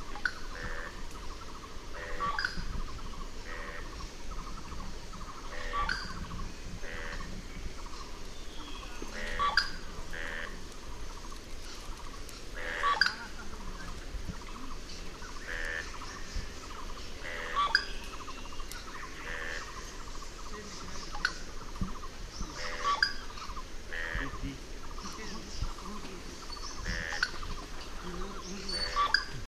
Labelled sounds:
Collared Treepie (Dendrocitta frontalis)
- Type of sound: song?